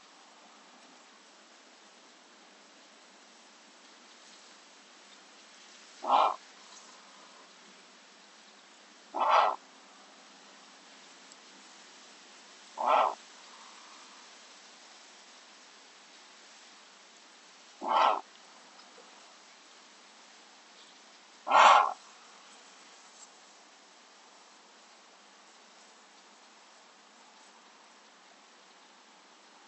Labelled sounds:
Grey Heron (Ardea cinerea)
- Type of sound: call